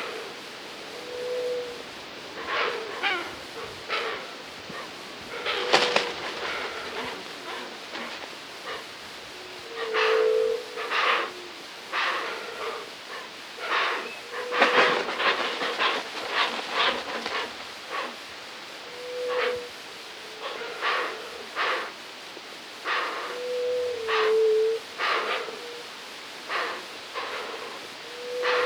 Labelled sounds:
Hoatzin (Opisthocomus hoazin)
- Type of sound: call